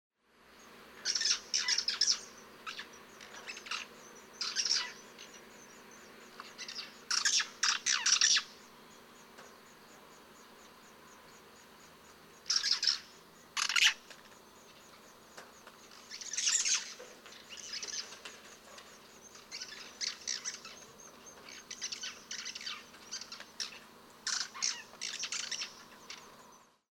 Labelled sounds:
Plume-toed Swiftlet (Collocalia affinis)
- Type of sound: call
- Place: Area around Rafflesia Centre, Crocker Range, Sabah, Borneo, Malaysia
- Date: 2017-02-02 05:00
- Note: Calls at nest (pre-dawn)